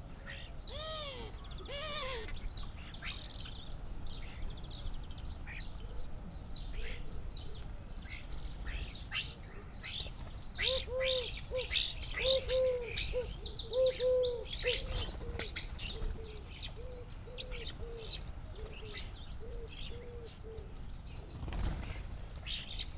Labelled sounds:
Common Starling (Sturnus vulgaris)
- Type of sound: call